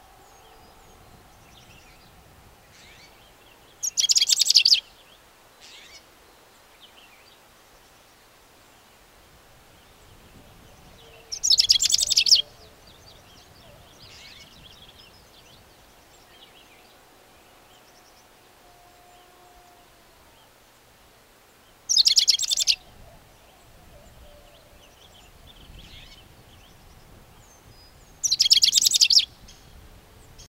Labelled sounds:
Rufous-crowned Sparrow (Aimophila ruficeps)
- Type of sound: song